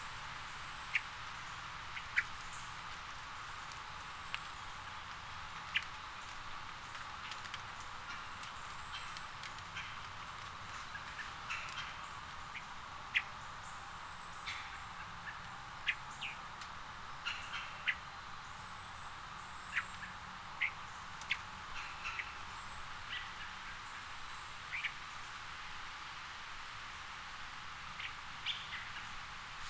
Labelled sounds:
Hermit Thrush (Catharus guttatus)
- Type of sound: call